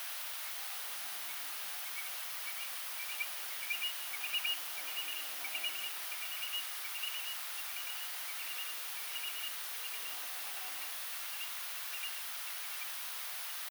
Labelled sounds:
Eurasian Stone-curlew (Burhinus oedicnemus)
- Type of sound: nocturnal flight call
- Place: Châlons-en-Champagne, Marne, Grand Est, France
- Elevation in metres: 80
- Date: 2020-04-21 01:30